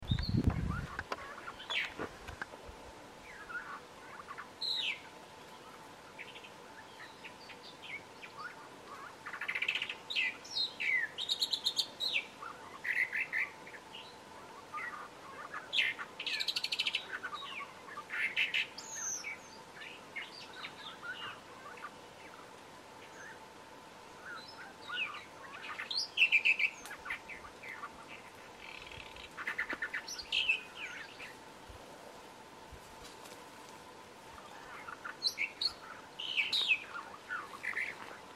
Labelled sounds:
Long-tailed Mockingbird (Mimus longicaudatus)
- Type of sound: song
- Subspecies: platensis
- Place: Isla de la Plata, Manabí, Ecuador
- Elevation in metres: 20
- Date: 2019-05-04 13:00